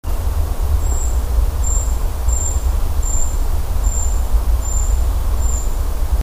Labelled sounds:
Eurasian Treecreeper (Certhia familiaris)
- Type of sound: call
- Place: Timiryazevskaya St, 30 (near Moskva), Moskva, Moscow, Russian Federation
- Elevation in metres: 180
- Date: 2019-07-15 12:30